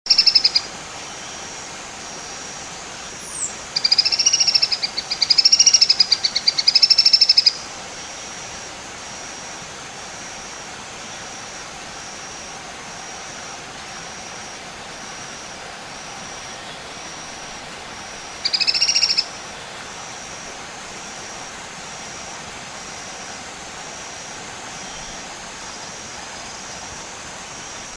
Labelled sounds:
Gold-ringed Tanager (Bangsia aureocincta)
- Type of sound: song
- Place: Las Tangaras. El Carmen. Choco, Colombia
- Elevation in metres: 1950
- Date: 2012-08-20 07:14